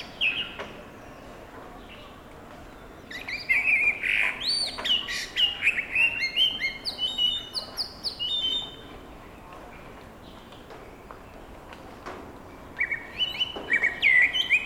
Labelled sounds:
Chinese Blackbird (Turdus mandarinus)
- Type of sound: song